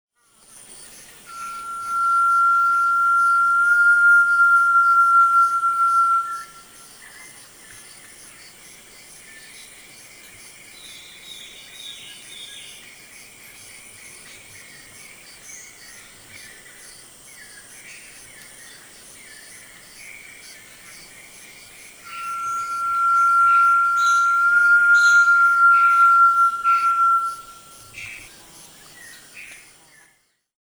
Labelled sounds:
Brazilian Tinamou (Crypturellus strigulosus)
- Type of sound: song
- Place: Cristalino Jungle Lodge, MT, Brazil
- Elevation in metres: 200
- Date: 2011-09-06 17:45